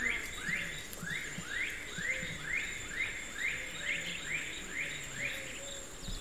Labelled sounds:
Stone Partridge (Ptilopachus petrosus)
- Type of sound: song
- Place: Le Copalier, Forêt Classée Comoe-Leraba, Cascades, Burkina Faso
- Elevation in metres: 240
- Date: 2012-12-09 13:30